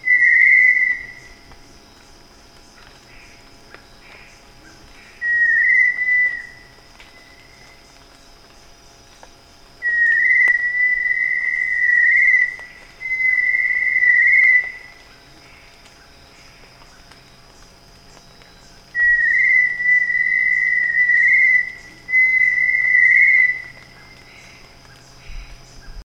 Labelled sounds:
Little Tinamou (Crypturellus soui)
- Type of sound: song